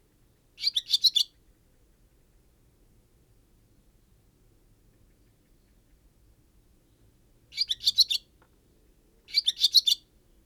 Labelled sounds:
Barn Swallow (Hirundo rustica)
- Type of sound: song